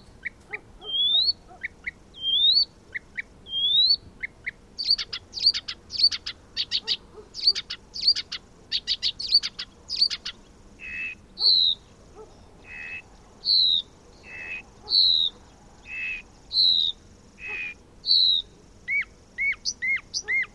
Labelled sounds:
Blyth's Reed Warbler (Acrocephalus dumetorum)
- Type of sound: song